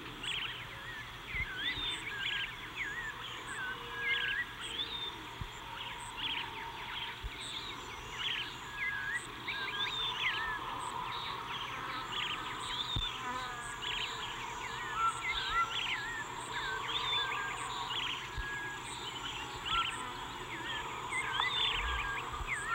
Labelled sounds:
White-throated Toucan (Ramphastos tucanus)
- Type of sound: song